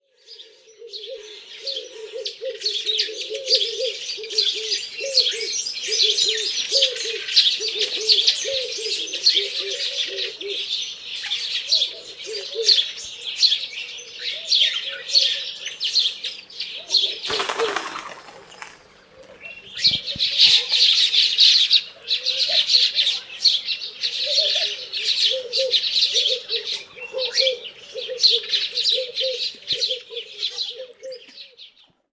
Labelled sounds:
House Sparrow (Passer domesticus)
- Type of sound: call
- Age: adult
- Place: City of Matlosana (near Klerksdorp), Southern DC, North West, South Africa
- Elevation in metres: 1300
- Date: 2020-04-20 07:00
- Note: Mixed early morning calls with repetitve call of House Sparrow prominent. Suburban garden